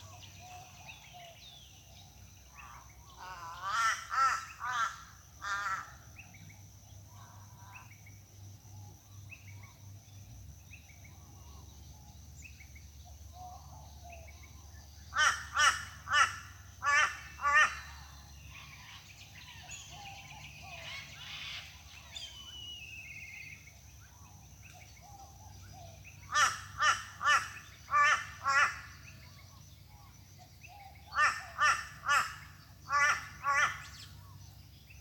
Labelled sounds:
Torresian Crow (Corvus orru)